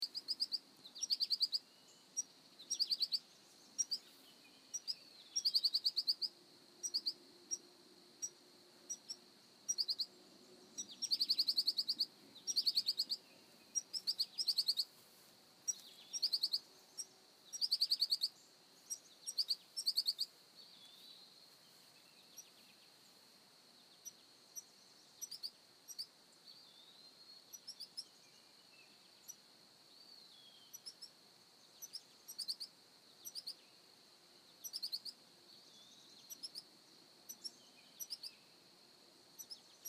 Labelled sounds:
American Goldfinch (Spinus tristis)
- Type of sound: call
- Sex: female
- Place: Yellow River State Forest, Allamakee Co, Iowa, United States
- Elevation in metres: 260
- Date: 2015-08-22 07:30
- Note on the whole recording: Female sitting on a presumably active nest which I was directly beneath and about 5 ft from. We did not stay to determine if there we young so as not to disturb her too much